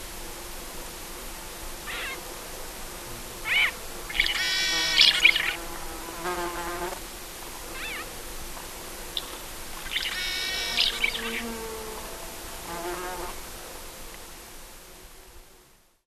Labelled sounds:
Mourning Sierra Finch (Rhopospina fruticeti)
- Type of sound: song